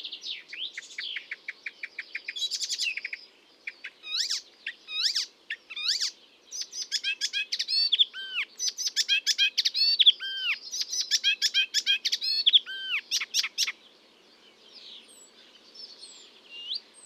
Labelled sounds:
Icterine Warbler (Hippolais icterina)
- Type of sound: song